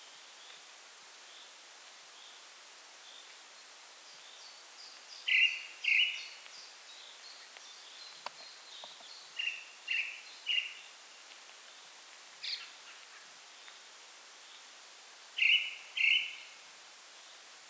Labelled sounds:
Ring Ouzel (Turdus torquatus)
- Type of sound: call